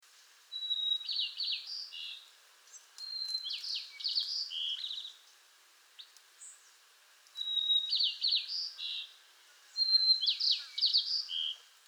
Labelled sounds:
White-crowned Sparrow (Zonotrichia leucophrys)
- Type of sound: song
- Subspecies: oriantha
- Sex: male
- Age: adult
- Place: San Bernardino National Wildlife Refuge, Cochise County, Arizona, United States
- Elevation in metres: 1100
- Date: 2022-10-20 10:23
- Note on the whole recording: adult and immature oriantha in view, but not singing, no gambelii in view, sounds like oriantha to me, singing birds out of view; interval shortened at 4:10, for a few more widely-spaced songs